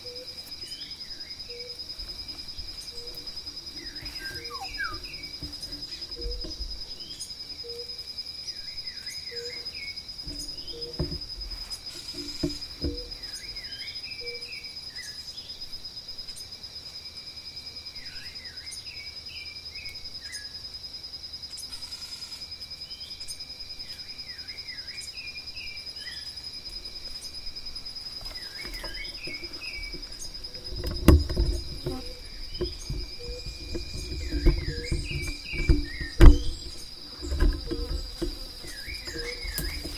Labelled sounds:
Black-bellied Wren (Pheugopedius fasciatoventris)